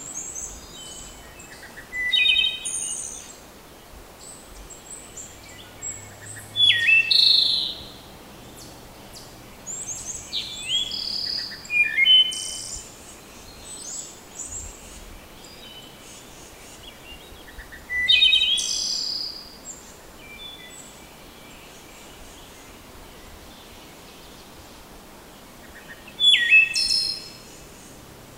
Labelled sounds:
Wood Thrush (Hylocichla mustelina)
- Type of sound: song